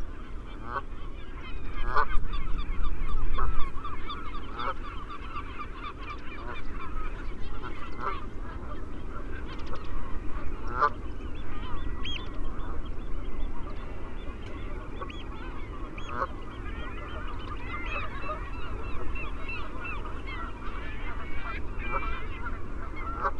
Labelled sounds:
Canada Goose (Branta canadensis)
- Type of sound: call